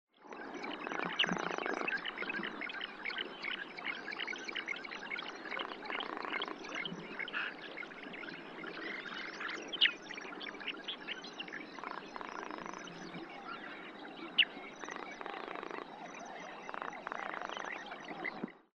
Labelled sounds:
Flappet Lark (Mirafra rufocinnamomea)